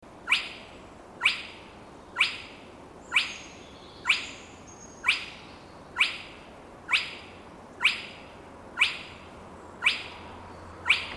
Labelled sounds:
Spotted Crake (Porzana porzana)
- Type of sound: song
- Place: Mustola, Lappeenranta, South Karelia, Finland
- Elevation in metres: 60
- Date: 2013-06-28